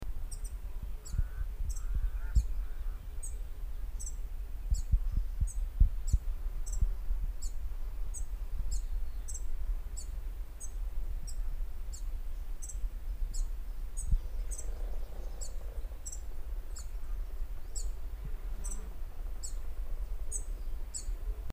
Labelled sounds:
African Dusky Flycatcher (Muscicapa adusta)
- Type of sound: song
- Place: Ngo-Ketunjia, Northwest, Cameroon
- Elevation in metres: 2320
- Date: 2012-11-20 17:00